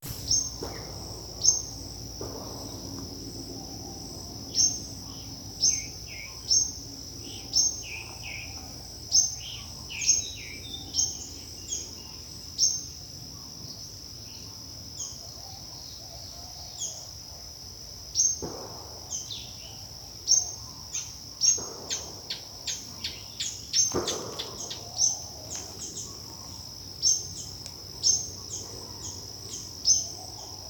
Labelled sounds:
Arafura Fantail (Rhipidura dryas)
- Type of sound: song
- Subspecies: dryas
- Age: adult
- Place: Holmes, Darwin Municipality, Northern Territory, Australia
- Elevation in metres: 10
- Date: 2021-07-11 08:47